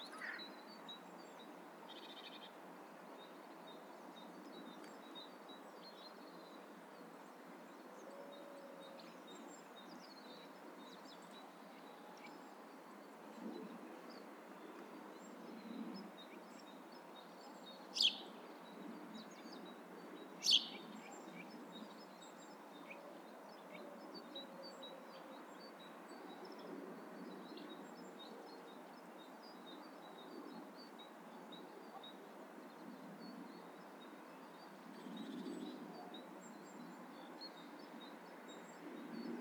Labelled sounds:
House Sparrow (Passer domesticus)
- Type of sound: call